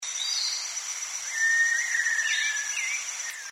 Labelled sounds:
Little Tinamou (Crypturellus soui)
- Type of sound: song
- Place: Finca La Magnolia, Corregimiento Totumo, Ibague, Tolima, Colombia
- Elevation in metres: 1000
- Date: 1999-08-07 14:00